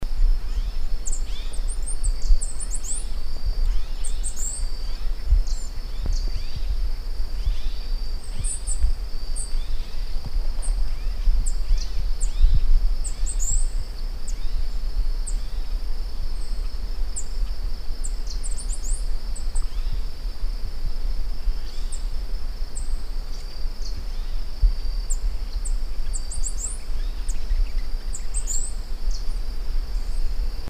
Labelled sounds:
Brown Tanager (Orchesticus abeillei)
- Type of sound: call
- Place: Parque Estadual Intervales, SP, Brazil
- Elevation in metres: 850
- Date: 2008-04-08 17:50
- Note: calls from a group of 7 birds in the crown of a Eucalyptus